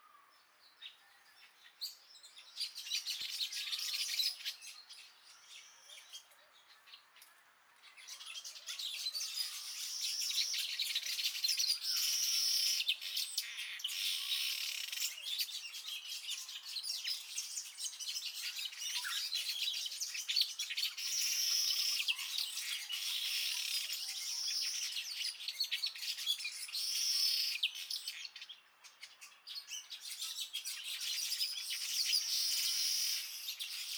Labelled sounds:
Village Weaver (Ploceus cucullatus)
- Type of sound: song